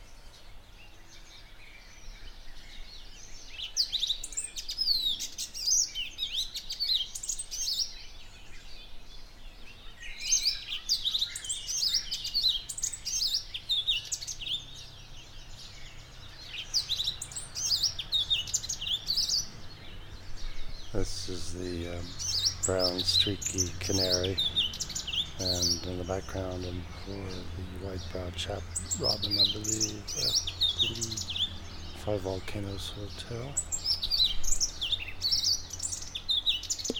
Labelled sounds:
Streaky Seedeater (Crithagra striolata)
- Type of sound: song